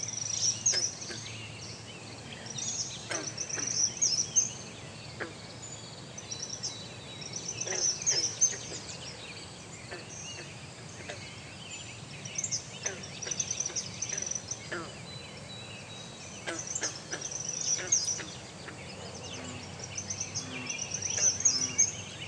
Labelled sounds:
Eastern Kingbird (Tyrannus tyrannus)
- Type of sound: Dawn Song, song
- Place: Millbury, Worcester, Massachusetts, United States
- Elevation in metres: 130
- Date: 2013-06-22 05:15
- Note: Lots of back ground noise (mainly green frogs)